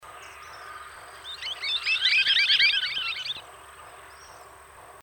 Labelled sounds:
Scimitar-billed Woodcreeper (Drymornis bridgesii)
- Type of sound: song
- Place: Barra do Quaraí, Brazil
- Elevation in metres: 70
- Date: 2004-08-27 11:18
- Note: espinilho parkland - same birds as in XC80433